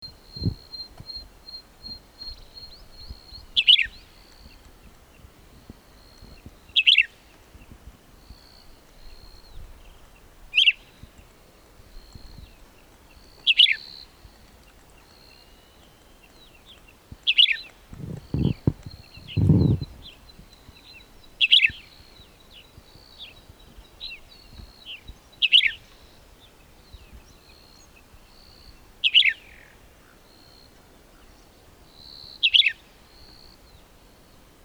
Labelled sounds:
Eastern Clapper Lark (Mirafra fasciolata)
- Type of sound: call, imitation, mimicry/imitation
- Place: Philippolis road site 1, Jagersfontein, Free State, South Africa
- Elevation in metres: 1400
- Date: 2021-12-20 07:00